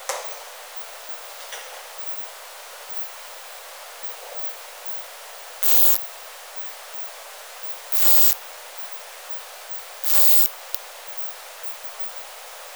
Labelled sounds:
Keeled Plump Bush-cricket (Isophya costata)
- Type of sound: calling song
- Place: Niederösterreich, Eichkogl near Mödling, Austria
- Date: 1980-07-09